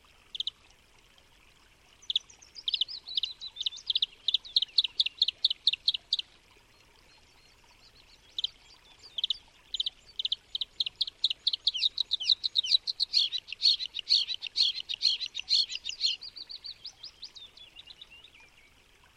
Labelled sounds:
Bluethroat (Luscinia svecica)
- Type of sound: song